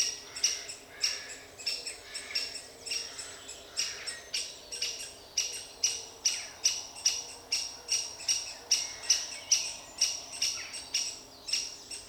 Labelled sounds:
Great Spotted Woodpecker (Dendrocopos major)